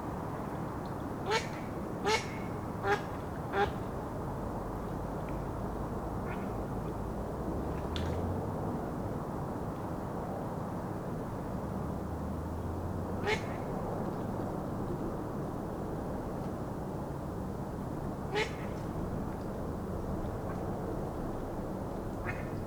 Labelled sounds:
Mallard (Anas platyrhynchos)
- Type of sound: autumn call